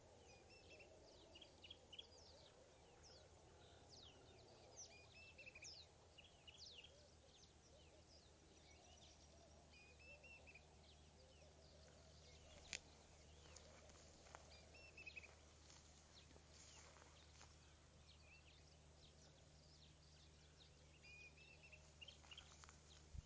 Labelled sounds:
Chestnut-vented Warbler (Curruca subcoerulea)
- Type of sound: song
- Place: Kruidfontein, along Modderriver, Soutpan area, Free State, South Africa
- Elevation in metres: 1300
- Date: 2017-07-28 08:00